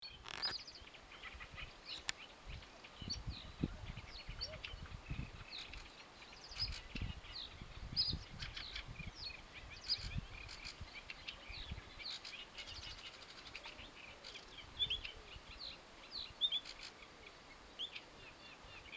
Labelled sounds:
Bluethroat (Luscinia svecica)
- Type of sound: call, song
- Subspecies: cyanecula
- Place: Toky, Pidvolochys'kyi district, Ternopil's'ka oblast, Ukraine
- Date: 2018-05-27 19:32